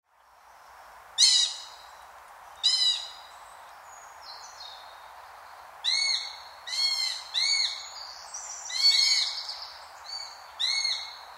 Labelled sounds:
Eurasian Sparrowhawk (Accipiter nisus)
- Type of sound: Calls of fledgelings
- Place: Haagse Bos O, Den Haag, ZH, Netherlands
- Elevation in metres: 2
- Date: 2011-07-20 09:05
- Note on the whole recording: Part 1 of 2. (Begging)calls of at least three fledgelings wandering around in the treetops. See also XC95574 [52.092, 4.336]